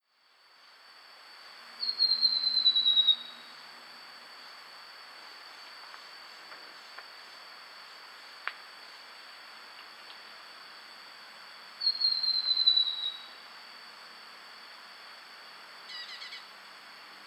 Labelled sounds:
Grey-throated Babbler (Stachyris nigriceps)
- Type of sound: call, song
- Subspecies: dipora
- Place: Telecom Road, Wang Mai village, Chumphon, Thailand
- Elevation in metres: 380
- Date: 2018-10-21 10:25